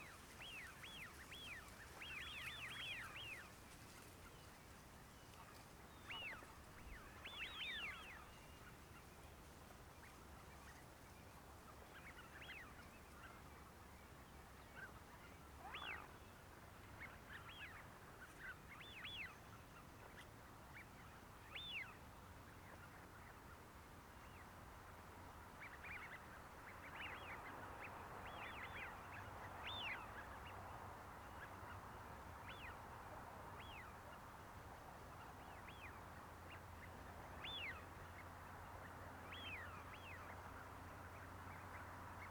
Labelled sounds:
Eurasian Wigeon (Mareca penelope)
- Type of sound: call